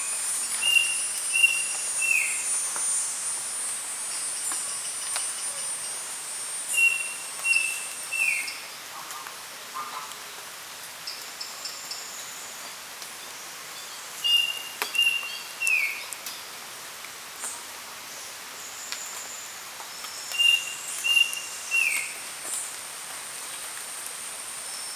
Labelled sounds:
Chestnut-backed Antbird (Poliocrania exsul)
- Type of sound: song
- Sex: male
- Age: adult
- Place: Milpe Bird Sanctuary MCF., Ecuador
- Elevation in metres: 1200
- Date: 2022-02-16 09:30